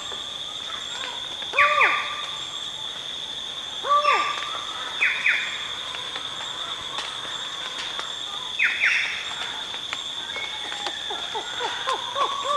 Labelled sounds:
Collared Forest Falcon (Micrastur semitorquatus)
- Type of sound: call